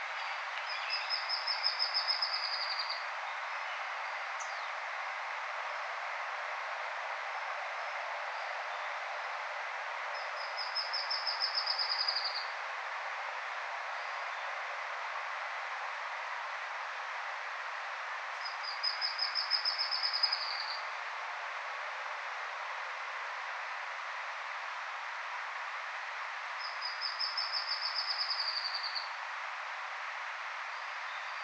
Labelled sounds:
Roraiman Antbird (Myrmelastes saturatus)
- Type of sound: song
- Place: just below Salto de Danto, KM743, Troncal 10, Sierra de Lema, Bolívar, Venezuela
- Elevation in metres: 1200
- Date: 2013-02-08 09:57
- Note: Distance to mic. 7m. Filtered for waterfall and vehicle noise. Song probably from female, but both members of pair in same area